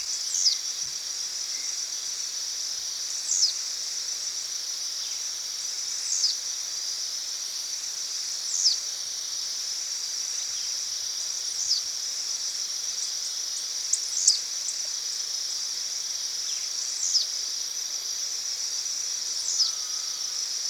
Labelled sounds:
Blue-black Grassquit (Volatinia jacarina)
- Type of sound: song